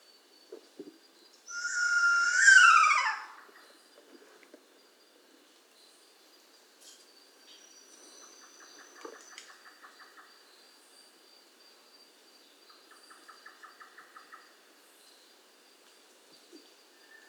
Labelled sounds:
Brown Wood Owl (Strix leptogrammica)
- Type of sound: call
- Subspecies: caligata
- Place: Ming Feng boardwalk trail at Jianfengling, Hainan Sheng, China
- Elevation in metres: 950
- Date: 2019-03-10 06:00